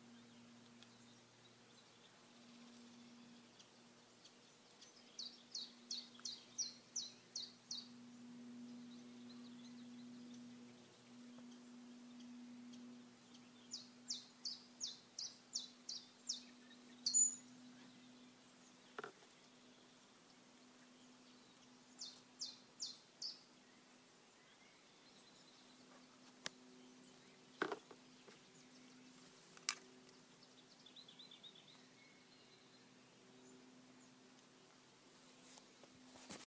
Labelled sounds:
Common Chiffchaff (Phylloscopus collybita)
- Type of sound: song